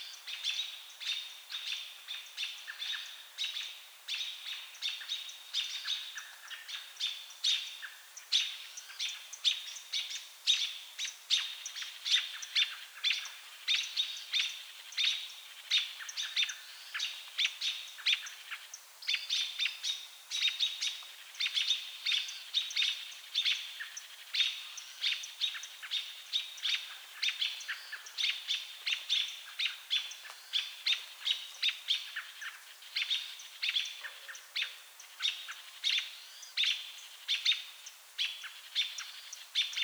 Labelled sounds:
American Robin (Turdus migratorius)
- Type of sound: alarm call